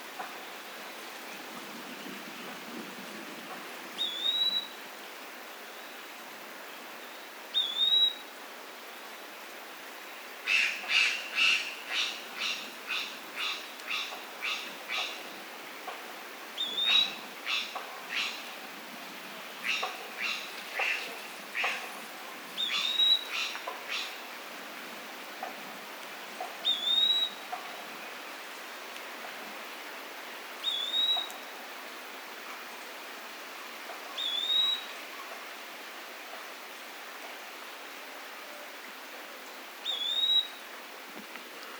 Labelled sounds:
Eastern Wood Pewee (Contopus virens)
- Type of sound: song